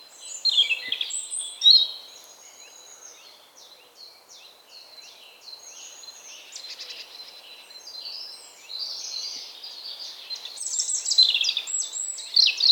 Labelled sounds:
European Robin (Erithacus rubecula)
- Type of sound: song